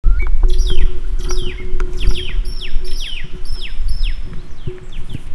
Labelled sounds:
Scrub Blackbird (Dives warczewiczi)
- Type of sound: song
- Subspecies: warczewiczi
- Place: Loja, Ecuador
- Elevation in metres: 480
- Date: 2014-04-22 09:00